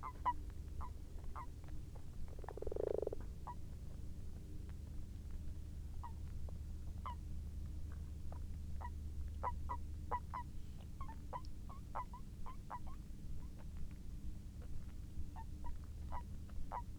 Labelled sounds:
Common Toad (Bufo bufo)
- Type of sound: advertisement call